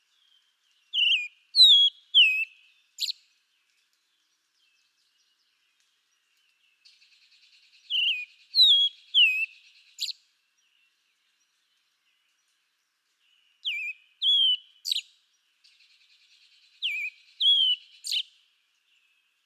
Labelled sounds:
American Robin (Turdus migratorius)
- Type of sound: song
- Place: Lomas de Bezares Miguel Hidalgo Mexico city, Mexico
- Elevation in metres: 2500
- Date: 2021-06-13 06:30